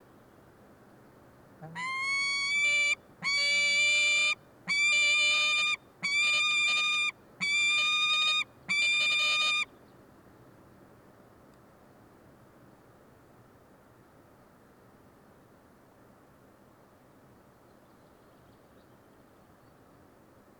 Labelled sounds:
Peregrine Falcon (Falco peregrinus)
- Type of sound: call
- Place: Kielder Forest, Northumberland, England, United Kingdom
- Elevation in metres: 200
- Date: 2004-04-04 10:00